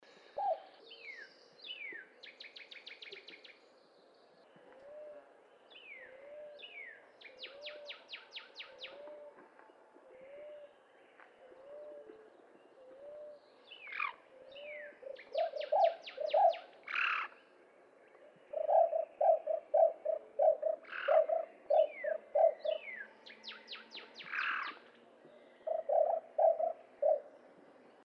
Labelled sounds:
Russet-crowned Motmot (Momotus mexicanus)
- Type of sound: call, interaction calls
- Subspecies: vanrossemi
- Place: Arroyo Uvalama, Álamos, Sonora, Mexico
- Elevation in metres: 400
- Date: 2018-05-10 05:26